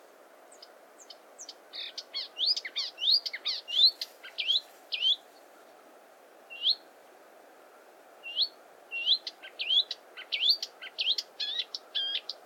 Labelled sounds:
Marsh Warbler (Acrocephalus palustris)
- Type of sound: song
- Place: Gmina Podegrodzie (near Podegrodzie), nowosądecki, Małopolskie, Poland
- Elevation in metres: 300
- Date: 2022-05-21 19:30